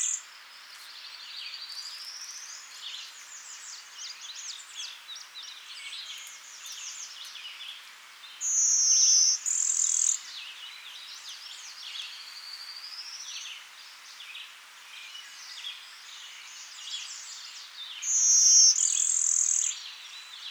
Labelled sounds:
Blue-winged Warbler (Vermivora cyanoptera)
- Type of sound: song